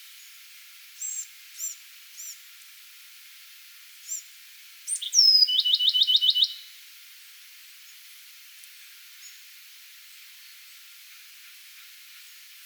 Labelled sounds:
Bewick's Wren (Thryomanes bewickii)
- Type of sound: call, song
- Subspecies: calophonus
- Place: Esquimalt (near Victoria), Capital, British Columbia, Canada
- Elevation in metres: 10
- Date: 2018-03-19 16:30
- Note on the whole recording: One Wren with a song, followed a few seconds later with calls from a second Wren. Both were in thick bushes about 2 meters above ground in forest of tall Douglas and Grand Firs. Cloudy day with temperatures about 10 degrees